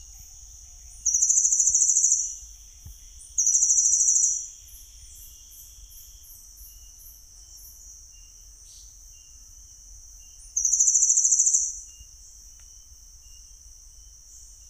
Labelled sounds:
Temminck's Seedeater (Sporophila falcirostris)
- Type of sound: song